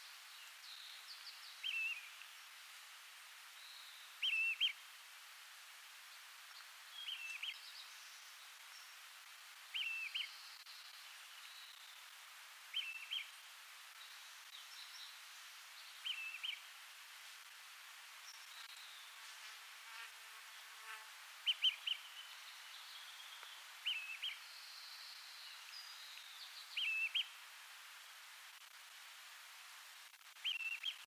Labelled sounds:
Olive-sided Flycatcher (Contopus cooperi)
- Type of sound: call